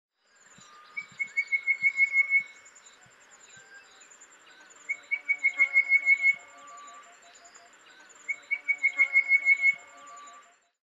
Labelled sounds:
Orange-breasted Bushshrike (Chlorophoneus sulfureopectus)
- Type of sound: song
- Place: Negele - Yabello road, Ethiopia
- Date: 2015-12-14 16:30